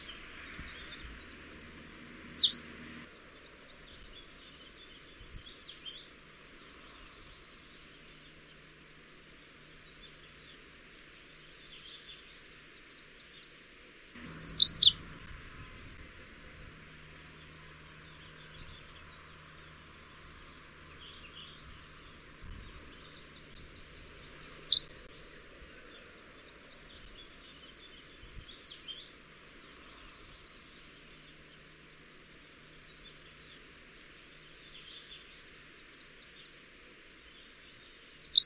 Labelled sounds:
Slaty-blue Flycatcher (Ficedula tricolor)
- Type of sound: song
- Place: Balang Shan Pass, Sichuan, China
- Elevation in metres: 4500
- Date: 2015-06-06 10:30